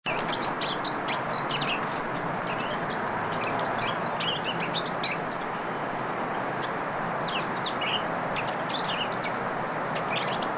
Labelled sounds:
Warbling Vireo (Vireo gilvus)